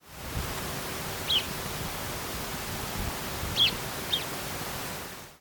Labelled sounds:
Richard's Pipit (Anthus richardi)
- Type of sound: flight call
- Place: Falsterbo, Nabben, Sweden
- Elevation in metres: 0
- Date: 1992-10-02 09:00